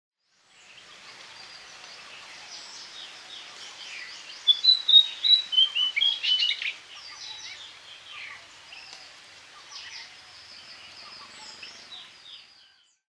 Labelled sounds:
White-browed Fantail (Rhipidura aureola)